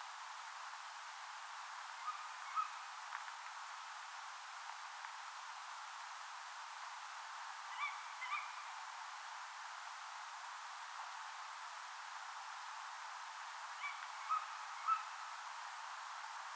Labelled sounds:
Tawny Owl (Strix aluco)
- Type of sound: call